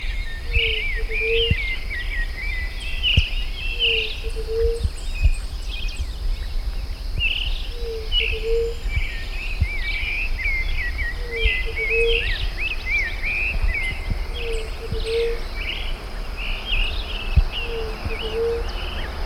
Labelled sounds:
Yungas Dove (Leptotila megalura)
- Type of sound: song
- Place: Comarapa, Santa Cruz 1700 -, Bolivia
- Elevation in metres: 1800
- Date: 1994-12-22